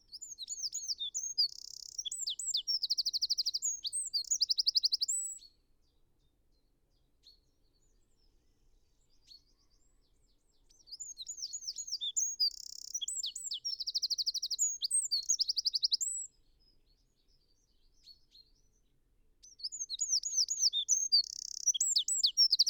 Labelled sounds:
Eurasian Wren (Troglodytes troglodytes)
- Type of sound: song